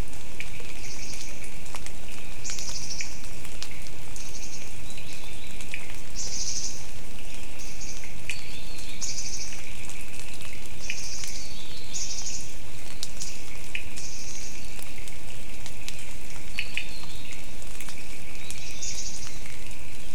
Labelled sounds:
Black-and-orange Flycatcher (Ficedula nigrorufa)
- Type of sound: call